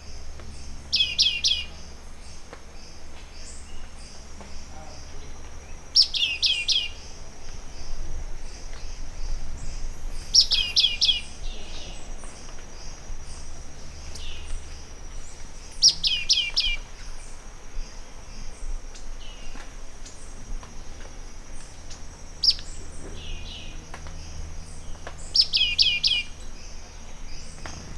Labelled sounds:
Orange-bellied Euphonia (Euphonia xanthogaster)
- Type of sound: song